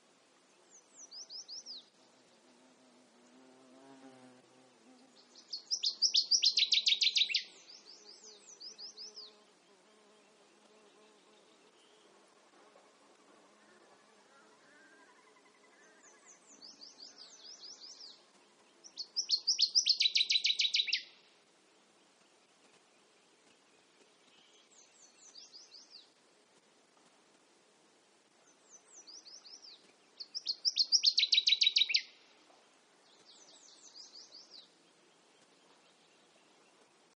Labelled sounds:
Northern Waterthrush (Parkesia noveboracensis)
- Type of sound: song